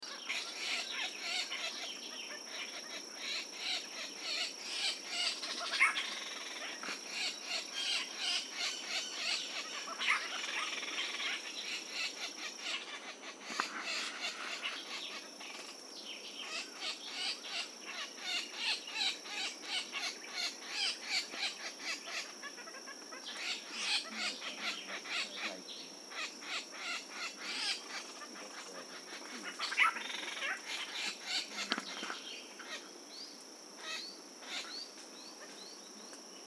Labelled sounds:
White-hooded Babbler (Gampsorhynchus rufulus)
- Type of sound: call
- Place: Digboi Oilfields, Assam, India
- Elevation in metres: 180
- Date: 2013-04-17 07:16
- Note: Calls from feeding flock in bamboo